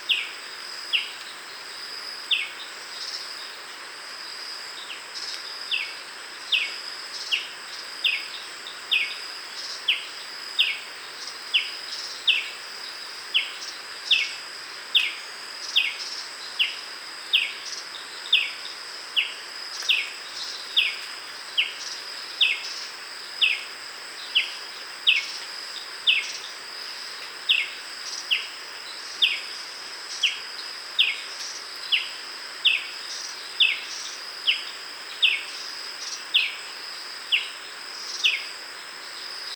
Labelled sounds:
Ruby-crowned Tanager (Tachyphonus coronatus)
- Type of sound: song